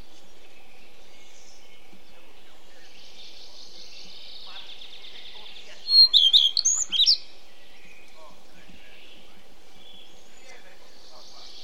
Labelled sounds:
Common Redstart (Phoenicurus phoenicurus)